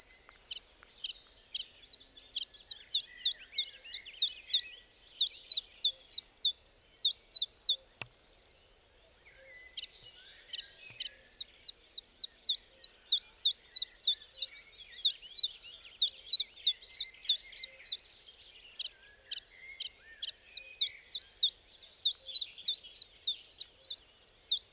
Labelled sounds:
Common Chiffchaff (Phylloscopus collybita)
- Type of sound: song
- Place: Dithmarschen (near Heide), Schleswig-Holstein, Germany
- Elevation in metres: 0
- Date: 2019-06-05 18:30